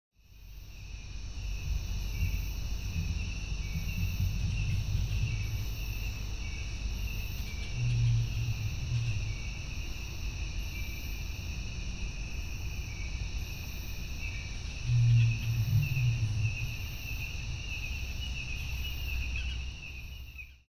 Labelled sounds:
Southern Cassowary (Casuarius casuarius)
- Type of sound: song
- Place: Lake Eacham, Queensland, Australia
- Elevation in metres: 800
- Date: 2011-11-02 18:30
- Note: Very bass frequency